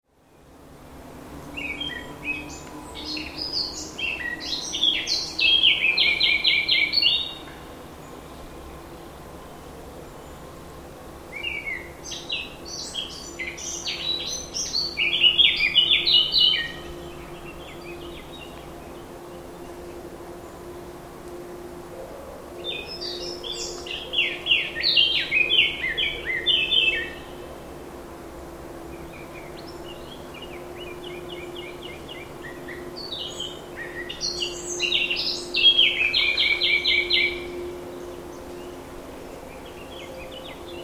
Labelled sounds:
Eurasian Blackcap (Sylvia atricapilla)
- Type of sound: song
- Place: Piñeiral do Con do Forno, Arousa, Galicia, Spain
- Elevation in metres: 30
- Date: 2021-07-22 08:00
- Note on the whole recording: Leiern with four "h" like XC675556 but with adittional ending note. Probably the same bird than XC675564, recorded in the same place